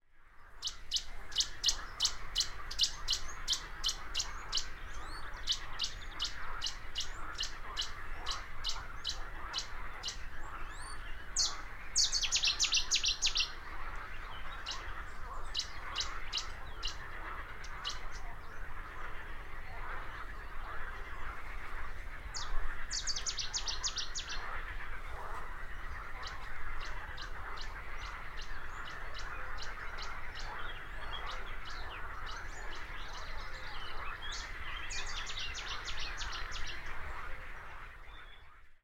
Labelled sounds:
Cetti's Warbler (Cettia cetti)
- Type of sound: call, song
- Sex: male
- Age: adult
- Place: Tsundi Lake, Georgia
- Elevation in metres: 1200
- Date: 2022-05-05 08:00
- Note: Aggressive 'pit' calls and then song of bird, one of two and chasing other, with some display, in shrubs on edge of Tsundi Lake. Also Common Cuckoo